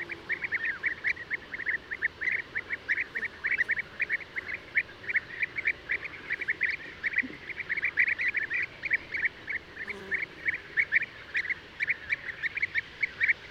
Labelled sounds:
European Bee-eater (Merops apiaster)
- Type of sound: song